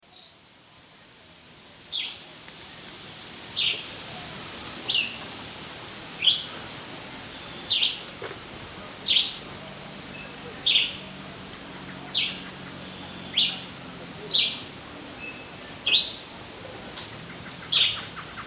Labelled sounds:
Yellow-green Vireo (Vireo flavoviridis)
- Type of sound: song
- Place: Planes de Renderos, Panchimalco, San Salvador, El Salvador
- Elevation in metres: 1000
- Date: 2014-05-18 10:30